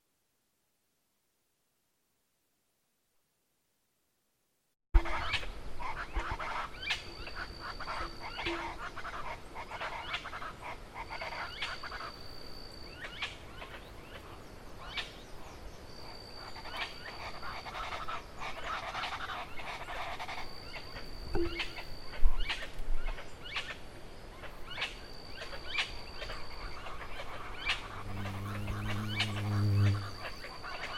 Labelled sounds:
Colombian Chachalaca (Ortalis columbiana)
- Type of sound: call, song
- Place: Angostura, Antioquia, Colombia
- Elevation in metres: 2000
- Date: 2016-04-08 08:00
- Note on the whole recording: Same group than in recording XC331464